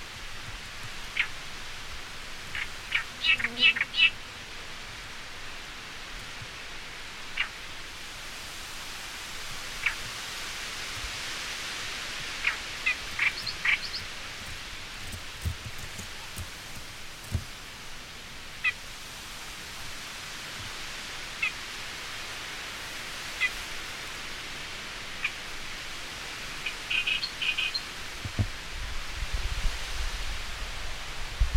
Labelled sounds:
Clamorous Reed Warbler (Acrocephalus stentoreus)
- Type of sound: song